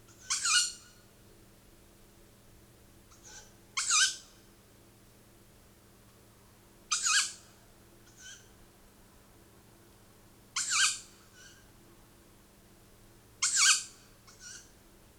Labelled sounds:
Tawny Owl (Strix aluco)
- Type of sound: call